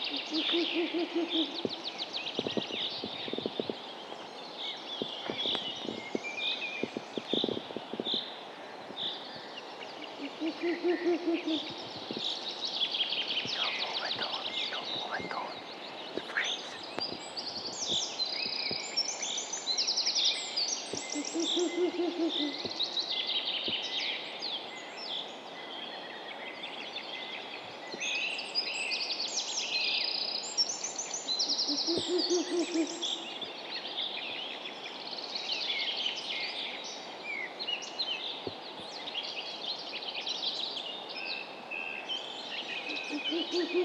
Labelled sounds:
Ural Owl (Strix uralensis)
- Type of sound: song